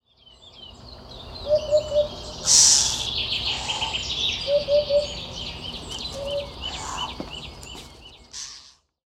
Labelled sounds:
Eurasian Hoopoe (Upupa epops)
- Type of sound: call, song
- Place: Gmina Kadzidło (near Karaska), ostrołęcki, Mazowieckie, Poland
- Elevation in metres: 120
- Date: 2021-06-04 06:30